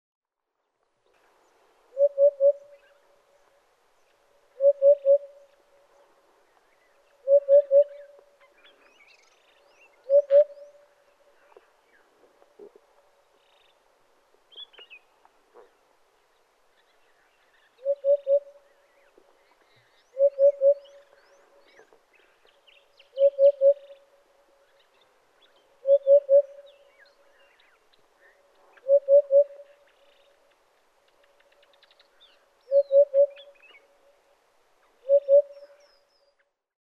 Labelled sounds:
African Hoopoe (Upupa africana)
- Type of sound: song
- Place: Namibgrens guest farm, Namibia
- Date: 2016-11-06 7:00